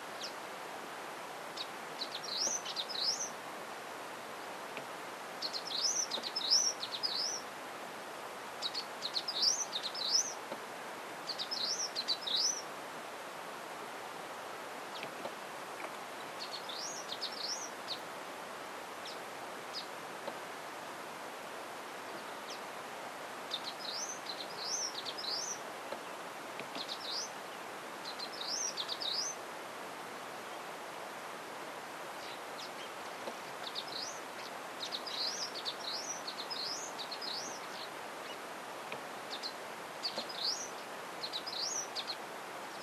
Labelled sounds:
Common Waxbill (Estrilda astrild)
- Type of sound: song